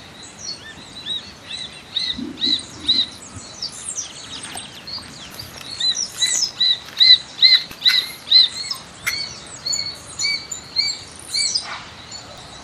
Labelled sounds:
Roadside Hawk (Rupornis magnirostris)
- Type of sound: song
- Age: juvenile
- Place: Reserva do Setor Sítio de Recreio Caraíbas-Goiânia, Goiás, Brazil
- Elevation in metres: 750
- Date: 2019-12-26 13:46